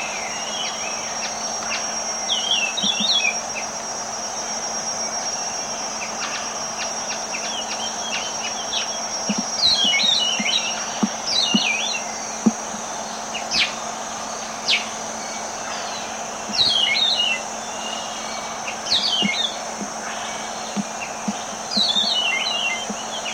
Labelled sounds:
Puff-backed Bulbul (Euptilotus eutilotus)
- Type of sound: song